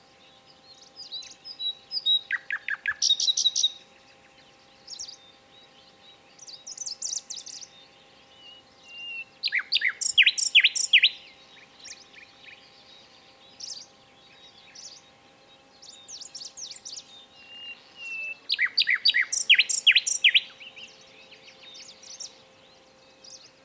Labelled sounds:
Common Nightingale (Luscinia megarhynchos)
- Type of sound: song